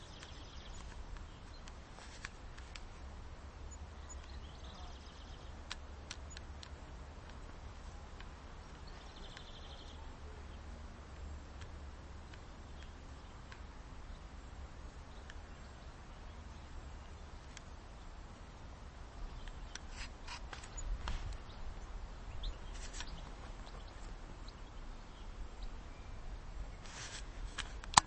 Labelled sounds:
European Goldfinch (Carduelis carduelis)
- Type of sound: song
- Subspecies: carduelis
- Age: adult
- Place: Gmina Kęty (near Kęty), Powiat oświęcimski, Małopolskie, Poland
- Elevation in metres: 280
- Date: 2021-04-24 14:40